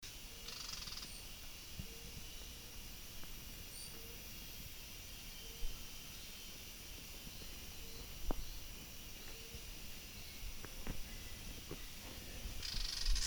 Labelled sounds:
Bay Wren (Cantorchilus nigricapillus)
- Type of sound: call
- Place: Torti, San Francisco Nature Reserve, Panama
- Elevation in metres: 320
- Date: 2017-02-09 08:04
- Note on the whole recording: Wrens were 2 to 4 m from me in brush along a creek. No modifications to recording